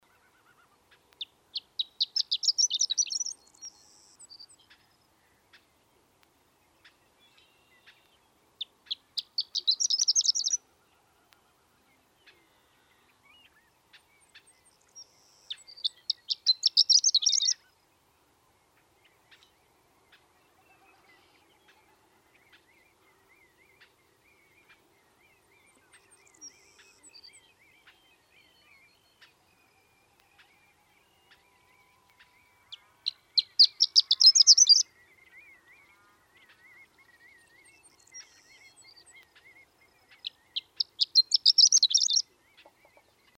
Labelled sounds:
Horned Lark (Eremophila alpestris)
- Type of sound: song
- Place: Dyson Lane, Sierra Valley, California, United States
- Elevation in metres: 1500
- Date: 2000-06-11 07:43
- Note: single bird perched on fence post